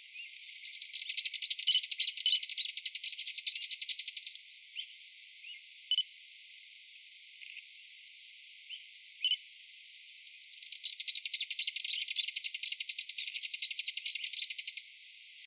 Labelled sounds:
Piura Hemispingus (Sphenopsis piurae)
- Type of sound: song